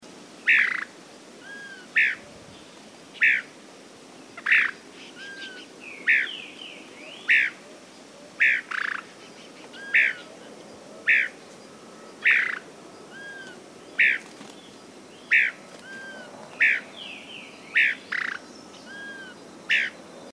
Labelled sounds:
Olivaceous Elaenia (Elaenia mesoleuca)
- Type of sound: call
- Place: Serra de Itabirito, Itabirito, Minas Gerais, Brazil
- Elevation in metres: 1300
- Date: 2010-11-05 08:23